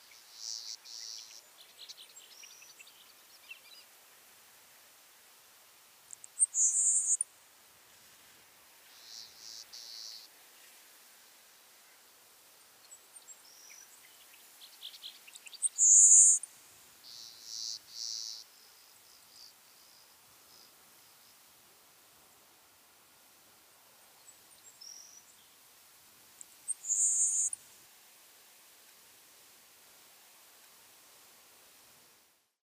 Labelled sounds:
LeConte's Sparrow (Ammospiza leconteii)
- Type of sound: song